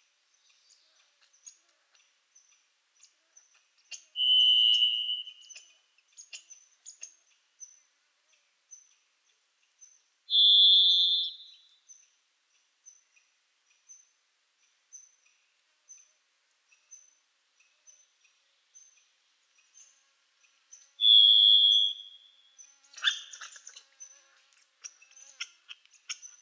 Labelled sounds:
Varied Thrush (Ixoreus naevius)
- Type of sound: song